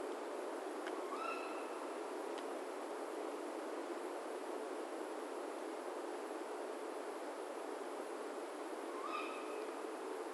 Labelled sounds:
Tawny Owl (Strix aluco)
- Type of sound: call